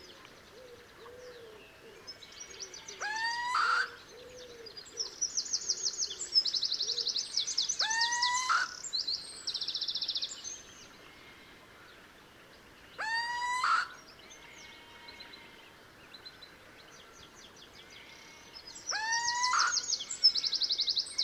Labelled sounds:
Little Owl (Athene noctua)